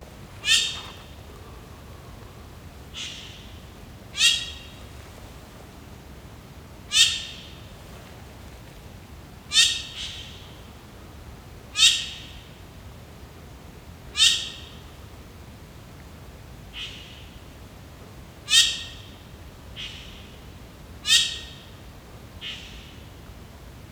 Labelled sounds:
Black-collared Jay (Cyanolyca armillata)
- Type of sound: song
- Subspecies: quindio
- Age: adult
- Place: Andes, Salento, Quindio, Colombia
- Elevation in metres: 3400
- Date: 2023-08-20 12:00